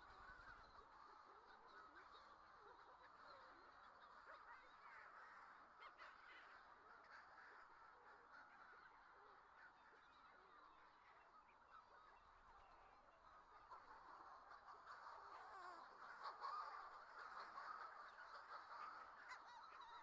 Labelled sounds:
Manx Shearwater (Puffinus puffinus)